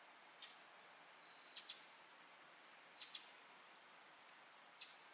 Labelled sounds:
Northern Mockingbird (Mimus polyglottos)
- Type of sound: call
- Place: Dover, Kent County, Delaware, United States
- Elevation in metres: 10
- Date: 2015-10-21 12:00
- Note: Filtered wind noise, and removed some loud crickets. Habitat: Urban, yard. perched on roof. There was another NOMO in the immediate vicinity, and I believe that they were fighting just before this call, but I can't remember for sure